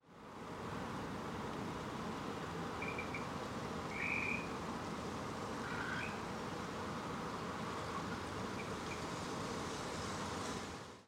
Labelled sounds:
Western Swamphen (Porphyrio porphyrio)
- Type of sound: nocturnal flight call
- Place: Montpellier, Hérault, Languedoc-Roussillon, France
- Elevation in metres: 50
- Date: 2020-11-05 23:30